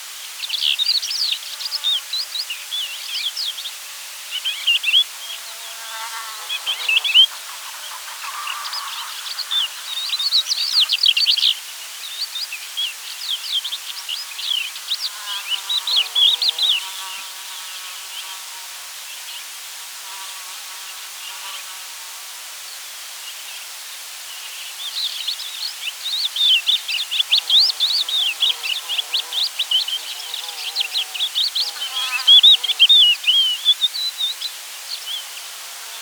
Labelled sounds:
Thekla's Lark (Galerida theklae)
- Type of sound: flight call, imitation, song, imitations
- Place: Tudela (near Ablitas), Navarra, Navarra, Spain
- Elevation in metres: 380
- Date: 2018-07-03 07:00